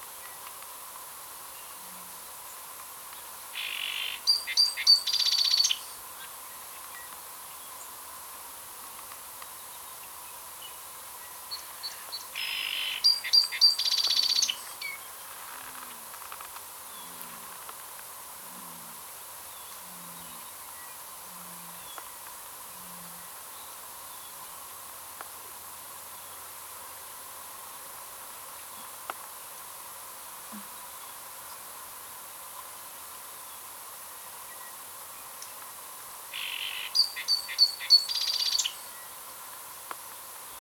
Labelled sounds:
Song Sparrow (Melospiza melodia)
- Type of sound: song